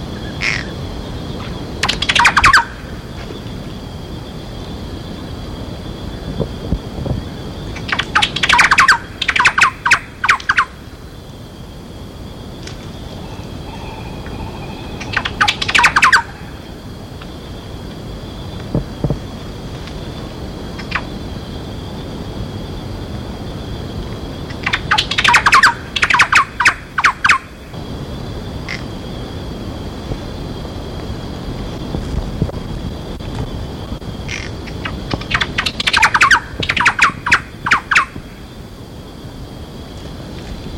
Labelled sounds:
Thrush-like Wren (Campylorhynchus turdinus)